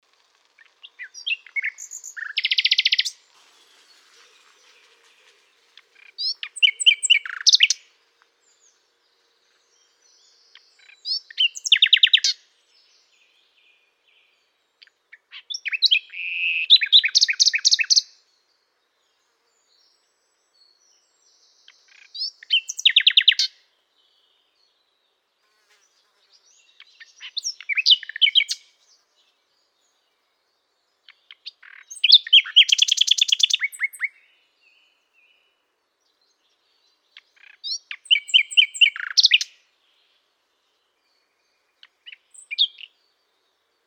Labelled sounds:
Common Nightingale (Luscinia megarhynchos)
- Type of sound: song
- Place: Zwinbosjes, Knokke-Heist, West-Vlaanderen, Belgium
- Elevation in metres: 0
- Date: 2016-06-13